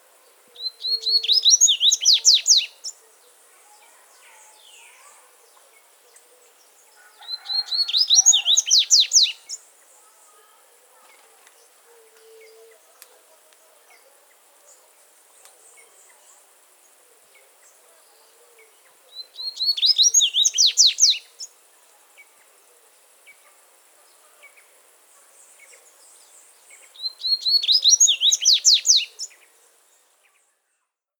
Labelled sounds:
Yellow-bellied Seedeater (Sporophila nigricollis)
- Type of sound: song
- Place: Mana Dulce, Cundinamarca, Colombia
- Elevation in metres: 380
- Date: 2020-05-10 17:00